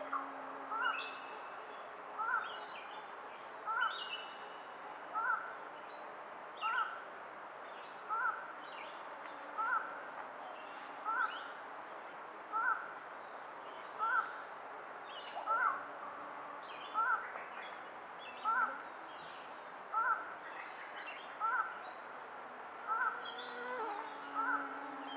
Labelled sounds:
Highland Tinamou (Nothocercus bonapartei)
- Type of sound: song